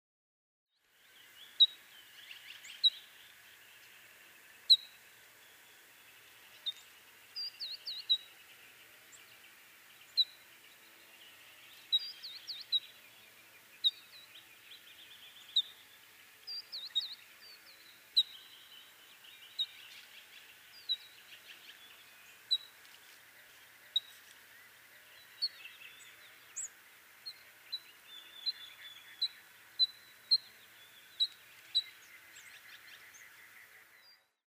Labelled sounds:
Abert's Towhee (Melozone aberti)
- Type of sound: call
- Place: Cattle Call Park, Brawley, Imperial County, California, United States
- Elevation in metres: -50
- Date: 2012-03-14 10:33